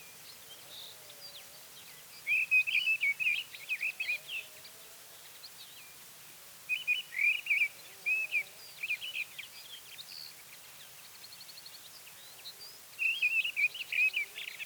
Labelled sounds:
Mistle Thrush (Turdus viscivorus)